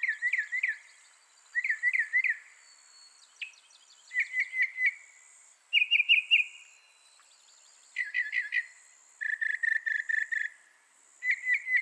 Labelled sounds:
Northern Mockingbird (Mimus polyglottos)
- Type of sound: song